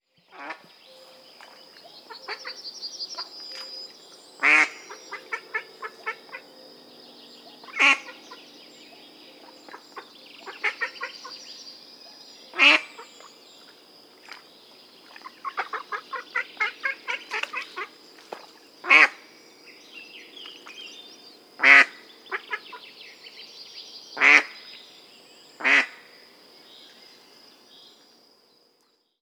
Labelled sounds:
Mallard (Anas platyrhynchos)
- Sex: female, male
- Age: adult
- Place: Gmina Wyry (near Gostyn), Mikołów County, Silesian Voivodeship, Poland
- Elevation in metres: 240
- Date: 2023-05-29 19:30
- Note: Meadow surrounded by forest